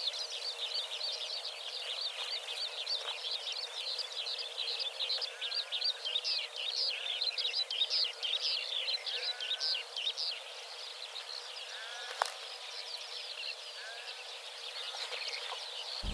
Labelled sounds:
Oriental Skylark (Alauda gulgula)
- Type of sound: song